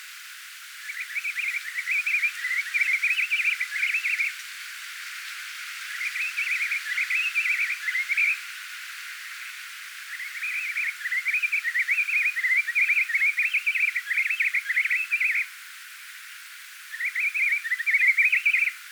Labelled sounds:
East Coast Akalat (Sheppardia gunningi)
- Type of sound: song
- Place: Arabuko-Sokoke Forest, Kenya
- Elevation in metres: 60
- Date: 2022-04-21 17:30